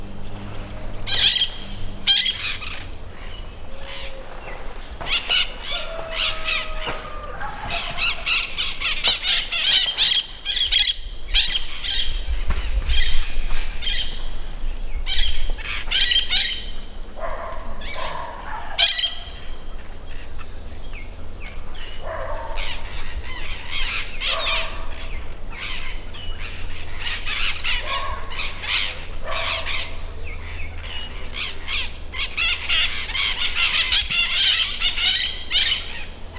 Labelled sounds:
Scarlet-fronted Parakeet (Psittacara wagleri)
- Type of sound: call
- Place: San Antonio, Monagas, Venezuela
- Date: 2006-12-29 10:00